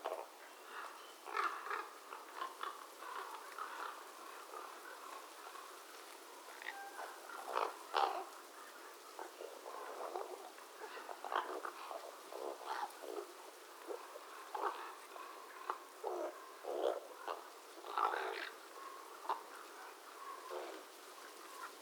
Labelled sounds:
Northern Raven (Corvus corax)